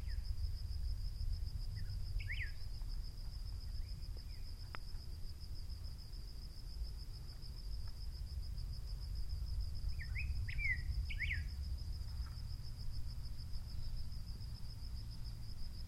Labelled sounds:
Yellow Grosbeak (Pheucticus chrysopeplus)
- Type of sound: song